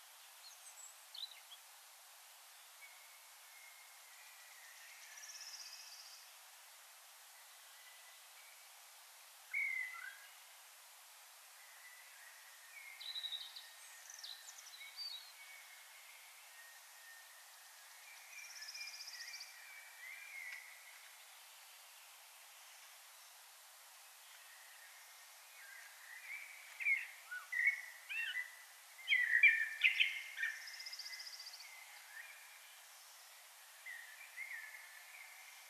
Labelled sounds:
Common Blackbird (Turdus merula)
- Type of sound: song